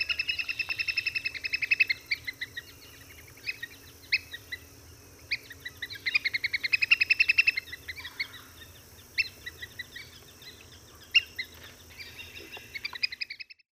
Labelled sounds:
Black-bellied Whistling Duck (Dendrocygna autumnalis)
- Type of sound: call